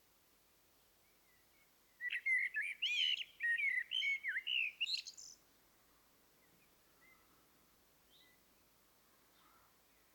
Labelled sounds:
Common Blackbird (Turdus merula)
- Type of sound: song